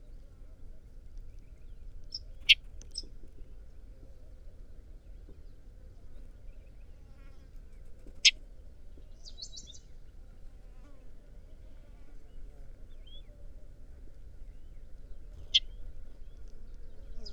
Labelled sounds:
Shining Sunbird (Cinnyris habessinicus)
- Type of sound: call
- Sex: female
- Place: Ayn Hamran, Dhofar, Oman
- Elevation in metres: 100
- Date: 2018-11-18 15:10